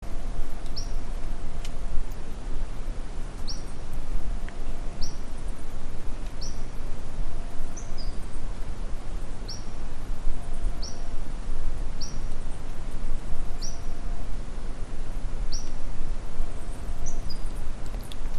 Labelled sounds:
Golden-browed Chat-Tyrant (Silvicultrix pulchella)
- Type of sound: song
- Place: Carpish Tunnel track, Huanuco, Peru
- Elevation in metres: 2700
- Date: 2013-06-26 4:45